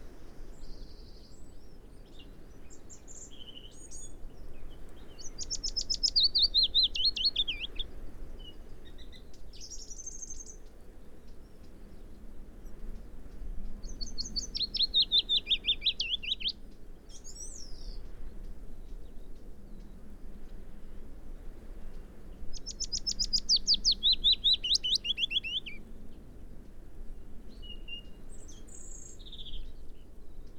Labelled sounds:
Willow Warbler (Phylloscopus trochilus)
- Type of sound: song